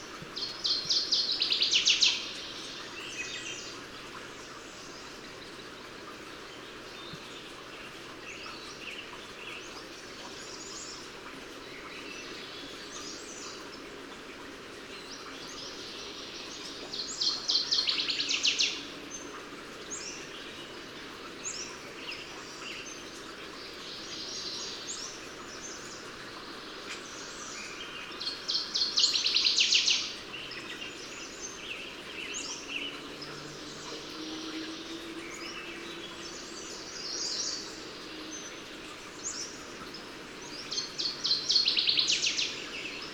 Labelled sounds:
Northern Waterthrush (Parkesia noveboracensis)
- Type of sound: song
- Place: John Prince Research Forest, Canada
- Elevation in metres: 750
- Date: 2022-06-15 06:30